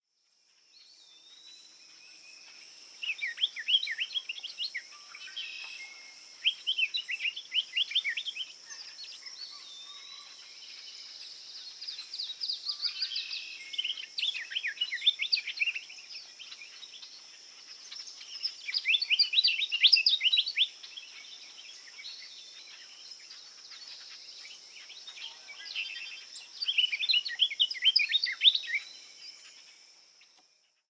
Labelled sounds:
Carolina Wren (Thryothorus ludovicianus)
- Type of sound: song, subsong
- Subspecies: typhicola
- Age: juvenile, uncertain
- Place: Skidaway Island, Chatham County, GA USA, United States
- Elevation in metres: 0
- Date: 2020-05-31 07:00
- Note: This bird was heard hidden in a dense, medium-sized shrub on the bank of a freshwater lagoon on a residential coastal island in SE Georgia (USA). In the opinion of three skilled observers, and given timing, location and subsong characteristics this is very likely a juvenile Common Yellowthroat learning its song